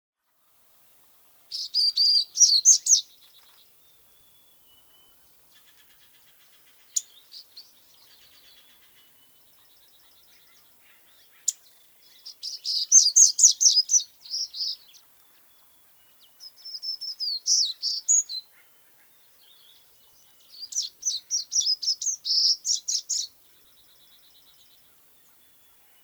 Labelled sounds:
Townsend's Warbler (Setophaga townsendi)
- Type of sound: call, song
- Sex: male
- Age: adult
- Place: Mount Laguna, Agua Dulce Creek, San Diego County, California, United States
- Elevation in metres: 1700
- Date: 2021-05-10 06:05
- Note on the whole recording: plastic song of migrant